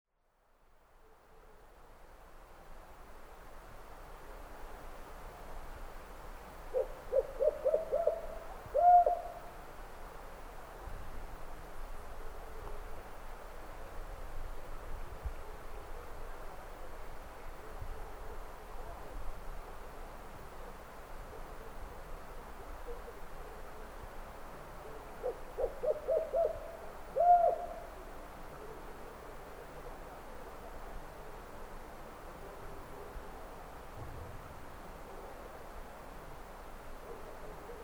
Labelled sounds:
Rufous-banded Owl (Strix albitarsis)
- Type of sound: song
- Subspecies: albitarsis
- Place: V/Bellavista Sibundoy, Putumayo, Colombia
- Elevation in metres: 2100
- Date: 2016-07-15 20:00